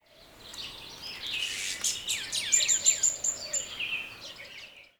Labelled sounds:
Mauritius Fody (Foudia rubra)
- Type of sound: call
- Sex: female, male
- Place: Alexandra Falls, Black River Gorges National Park, Savanne District, Mauritius
- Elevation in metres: 650
- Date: 2017-10-03 09:15
- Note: Male and female chasing each other